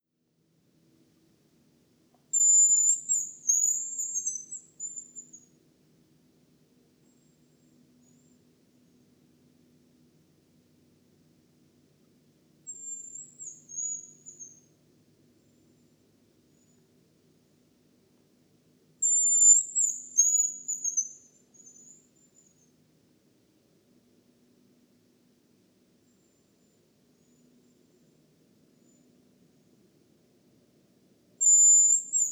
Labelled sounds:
Hazel Grouse (Tetrastes bonasia)
- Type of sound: song
- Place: Häggnäs, Vindeln Municipality, Västerbottens län, Sweden
- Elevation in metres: 130
- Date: 2019-03-01 06:00